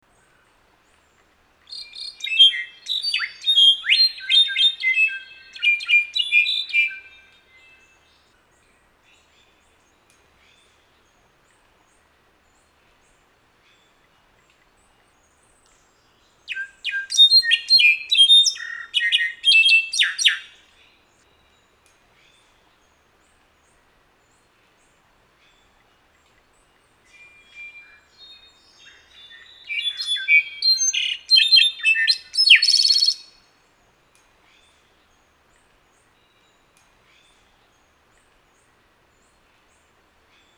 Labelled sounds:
Slate-colored Solitaire (Myadestes unicolor)
- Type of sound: song
- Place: Oaxaca-Tuxtepec Highway, above Valle Nacional, Oaxaca, Mexico
- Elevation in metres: 1600
- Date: 2015-03-21 13:45
- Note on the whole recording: natural vocalization; song from a single bird in dense cloudforest along a highway